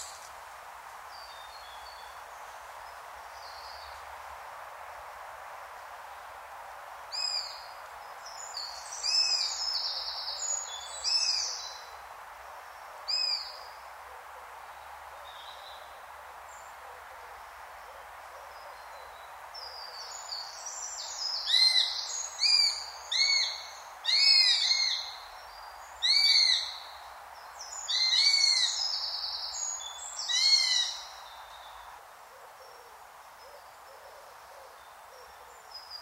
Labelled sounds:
Eurasian Sparrowhawk (Accipiter nisus)
- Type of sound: Calls of fledgelings